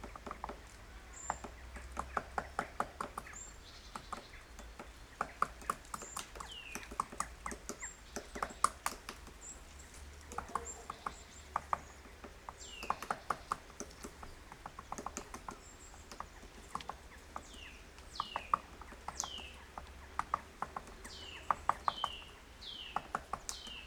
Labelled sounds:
Great Spotted Woodpecker (Dendrocopos major)
- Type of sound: call